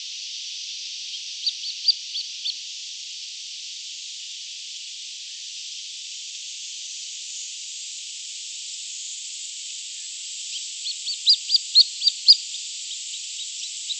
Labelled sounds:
Little Grebe (Tachybaptus ruficollis)
- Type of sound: call
- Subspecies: capensis
- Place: Pemba North, Ngezi Forest edge, Tanzania
- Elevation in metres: 35
- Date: 2021-01-15 12:20